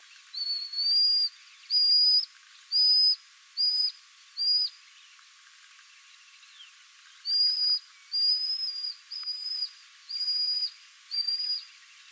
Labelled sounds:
Eastern Chanting Goshawk (Melierax poliopterus)
- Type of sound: begging call
- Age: juvenile
- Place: Samburu National Reserve, Samburu County, Kenya
- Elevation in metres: 850
- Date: 2019-07-10 08:07
- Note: Young bird calling in thorn bush. Recording extracted from camera video. Amplified and camera noise below 1000 kHz removed using Audacity